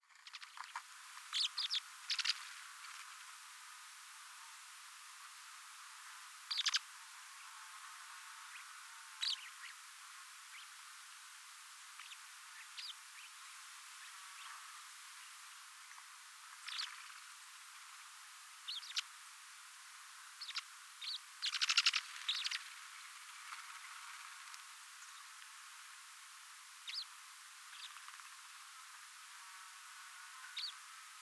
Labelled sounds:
Mountain Parakeet (Psilopsiagon aurifrons)
- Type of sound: alarm call, call
- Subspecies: margaritae
- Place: Putre, Chile
- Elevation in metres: 3500
- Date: 2019-08-03 16:00